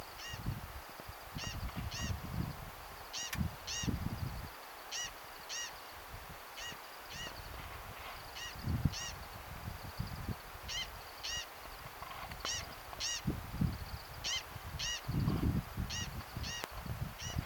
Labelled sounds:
Corn Crake (Crex crex)
- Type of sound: song
- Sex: female
- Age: adult
- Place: Canton of Grisons, Switzerland
- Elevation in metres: 1500
- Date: 2020-06-19 23:12